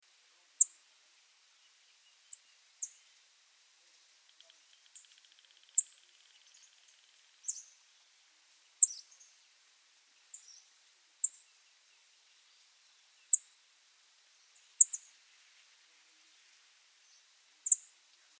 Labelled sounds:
Madagascar Mannikin (Lepidopygia nana)
- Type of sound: call
- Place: Bemenavika, Madagascar
- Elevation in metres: 1700
- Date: 2019-08-13